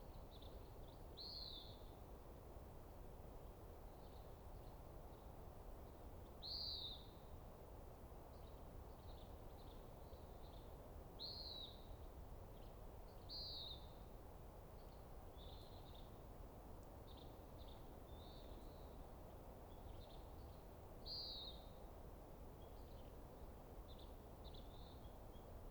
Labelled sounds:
Western Wood Pewee (Contopus sordidulus)
- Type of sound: call